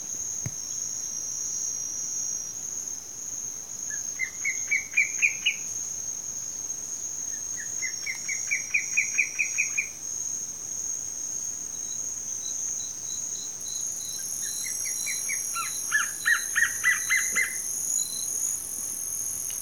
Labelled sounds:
Black Antbird (Cercomacroides serva)
- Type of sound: song
- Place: Reserva Natural La Isla Escondida, Orito, Putumayo, Colombia
- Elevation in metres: 850
- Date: 2019-05-01 17:38